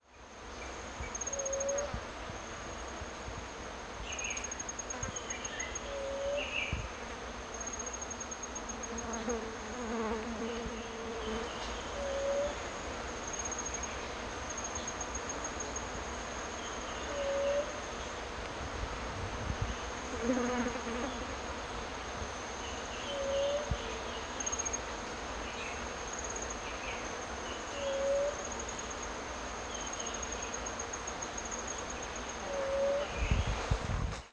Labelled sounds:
Violaceous Quail-Dove (Geotrygon violacea)
- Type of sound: song
- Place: Fazenda Bacury, Anhembi, São Paulo, Brazil
- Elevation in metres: 550
- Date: 2012-11-20 15:40
- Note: Interior of tall forest